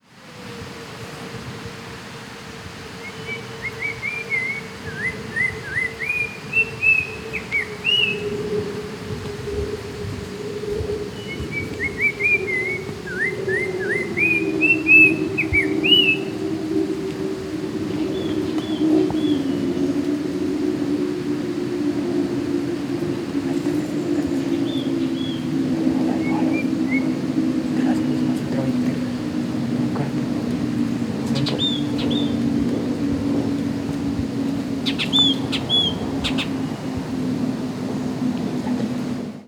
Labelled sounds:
Yellow-backed Oriole (Icterus chrysater)
- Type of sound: song
- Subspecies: giraudii
- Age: adult
- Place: Laguna verde, vereda El Hatillo, El Peñón, Cundinamarca, Colombia
- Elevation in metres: 1500
- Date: 2021-05-08 07:45